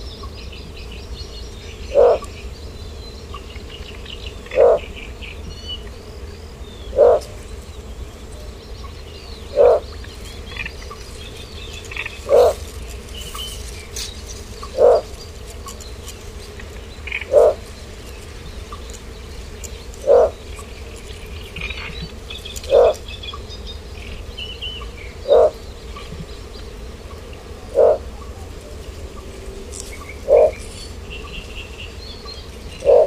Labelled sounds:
Little Bittern (Ixobrychus minutus)
- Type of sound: song